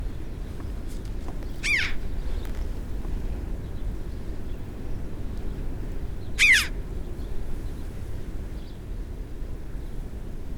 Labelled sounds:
Red-billed Chough (Pyrrhocorax pyrrhocorax)
- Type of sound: call, flight call
- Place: Kilchoman, Argyll and Bute, Scotland, United Kingdom
- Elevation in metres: 40
- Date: 2018-05-20 18:00